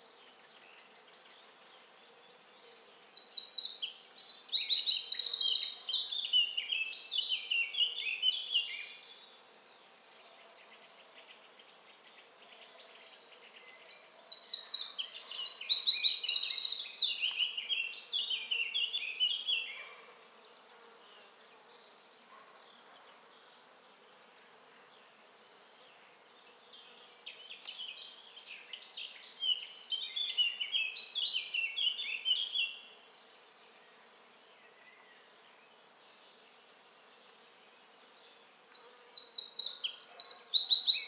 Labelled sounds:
Eurasian Wren (Troglodytes troglodytes)
- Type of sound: song